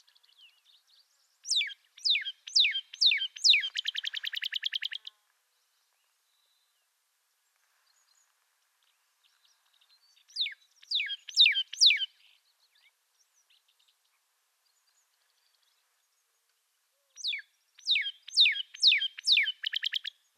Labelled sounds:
Northern Cardinal (Cardinalis cardinalis)
- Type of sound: song